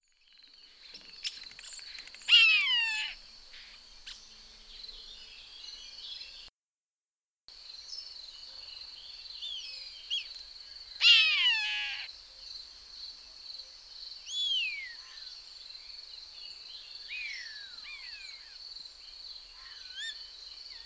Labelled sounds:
Common Buzzard (Buteo buteo)
- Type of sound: call
- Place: Galez, Hautes-Pyrénées, Occitanie, France
- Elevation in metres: 460
- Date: 2020-05-10 07:02